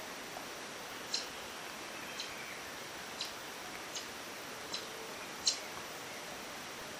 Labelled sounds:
Black-throated Mango (Anthracothorax nigricollis)
- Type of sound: call
- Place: Taquaral de Goiás, Taquaral de Goiás, Goiás, Brazil
- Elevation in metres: 750
- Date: 2022-05-20 7:47